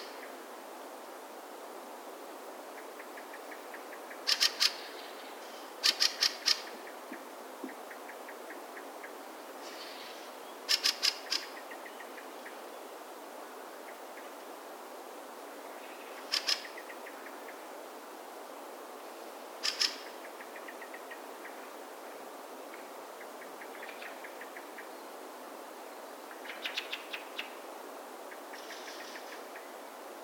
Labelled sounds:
Fieldfare (Turdus pilaris)
- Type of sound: call